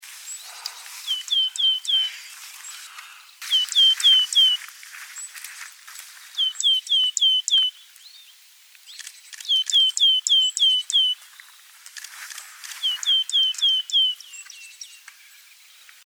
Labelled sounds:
Caspian Tit (Poecile hyrcanus)
- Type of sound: song
- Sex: male
- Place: Mastail, Lerik, Ardabil Province, Azerbaijan
- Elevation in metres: 1200
- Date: 2022-03-02 11:00